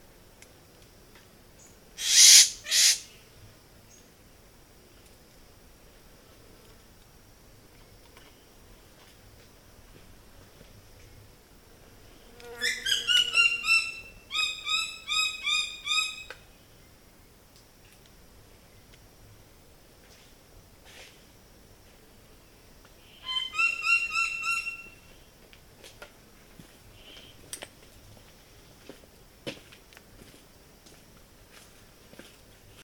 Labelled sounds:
Rufous-naped Bellbird (Aleadryas rufinucha)
- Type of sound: call